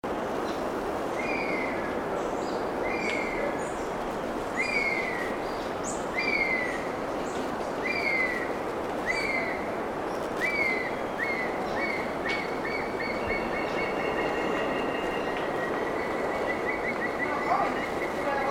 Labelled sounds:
Barred Hawk (Morphnarchus princeps)
- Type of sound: call
- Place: Un Poco del Choco, Pichincha, Ecuador
- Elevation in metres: 1700
- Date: 2017-01-12 15:00
- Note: Calling from quite a distance away, over valley of the Rio Pachijal, not seen. Call identified by station staff